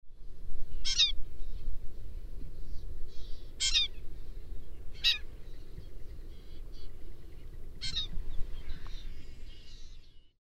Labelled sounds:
Trumpeter Finch (Bucanetes githagineus)
- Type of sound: call
- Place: Los Molinos Reservoir, Fuerteventura, Canary Islands, Spain
- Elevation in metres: 130
- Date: 2023-12-08 12:30